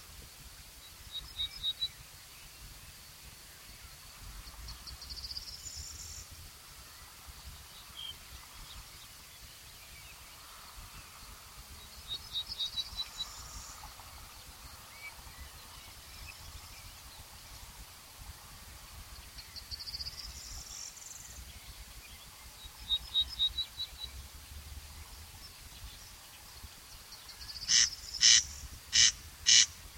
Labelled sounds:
Corn Crake (Crex crex)
- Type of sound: song